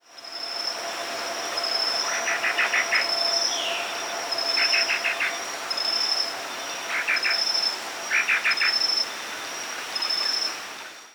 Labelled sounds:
Black Antbird (Cercomacroides serva)
- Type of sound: call
- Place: Arutam community, Ecuador
- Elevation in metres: 950
- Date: 2015-02-11 07:30